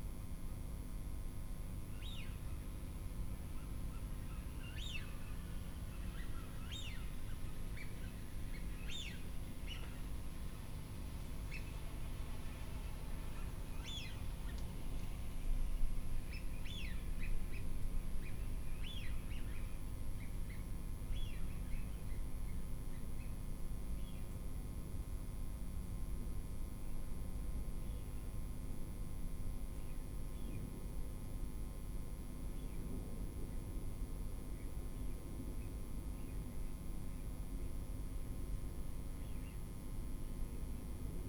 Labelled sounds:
Eurasian Wigeon (Mareca penelope)
- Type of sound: nocturnal flight call